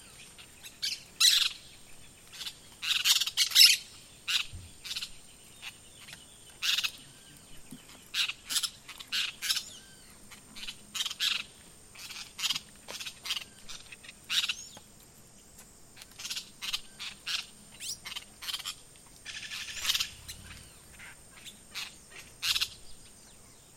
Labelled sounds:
Yellow-chevroned Parakeet (Brotogeris chiriri)
- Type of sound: call
- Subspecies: chiriri
- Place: Pantanal Wildlife Center, MT, Brazil
- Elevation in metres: 110
- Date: 2017-07-22 16:15